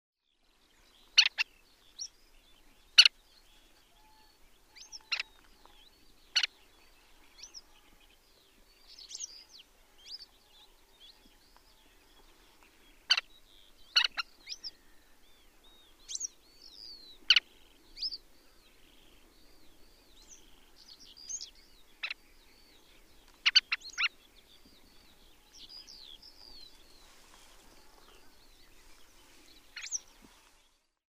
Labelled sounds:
Black-winged Pratincole (Glareola nordmanni)
- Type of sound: call
- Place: Maishukur, Kazakhstan
- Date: 2023-05-28 10:00